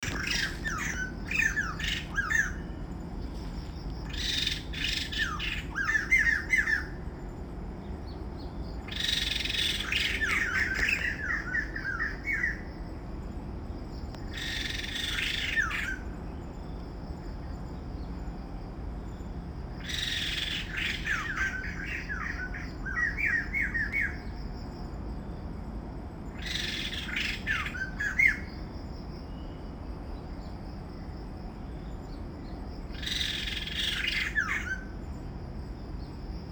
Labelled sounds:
White-crested Laughingthrush (Garrulax leucolophus)
- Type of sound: call, song
- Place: Singapore
- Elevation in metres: 40
- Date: 2019-05-23 19:00
- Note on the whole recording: Recording unmodified. Dueting calls. Minimum of 7 individuals. One pair of laughingthrushes was perched on the handrail along a path at Kent Ridge Park. This first pair was calling to a second pair ~4 meters away perched in the trees. A third pair flew in and also perched on the handrail, closely followed by a 7th solitary bird. Vocalization did not begin until I approached. Time ~7:00 pm, just before sunset. The loudest call in this recording is the duet of the first pair, the slightly quieter call is the duet of the second pair